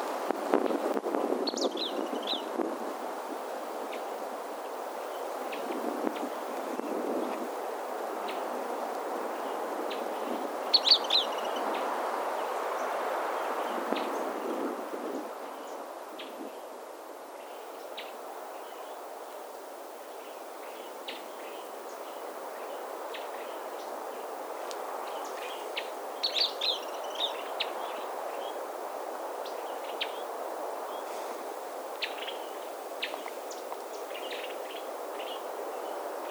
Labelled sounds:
Buff-breasted Flycatcher (Empidonax fulvifrons)